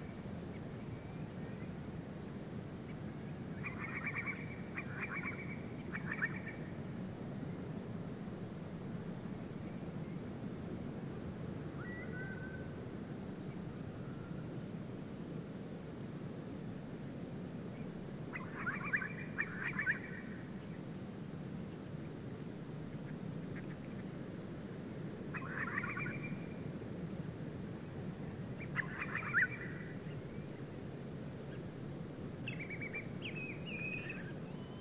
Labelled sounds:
Redwing (Turdus iliacus)
- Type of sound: nocturnal flight call